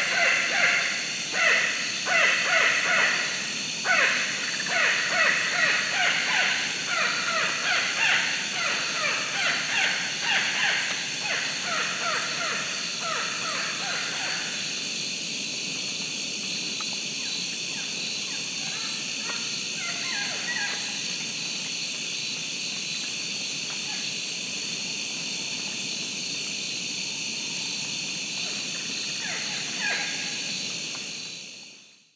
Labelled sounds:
Blue-backed Parrot (Tanygnathus sumatranus)